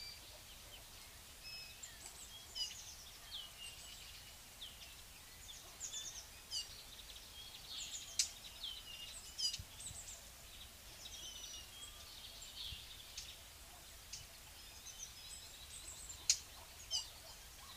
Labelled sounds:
Eurasian Blackcap (Sylvia atricapilla)
- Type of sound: call